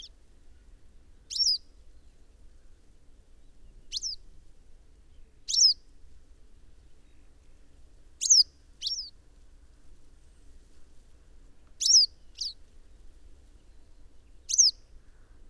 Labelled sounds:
Western Yellow Wagtail (Motacilla flava)